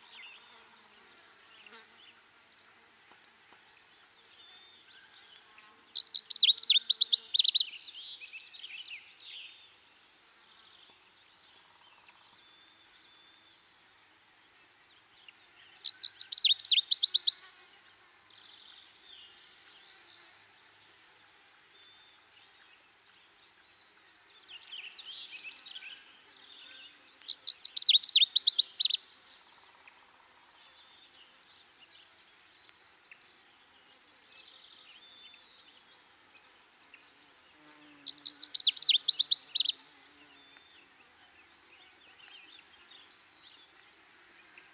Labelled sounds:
Lazuli Bunting (Passerina amoena)
- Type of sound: song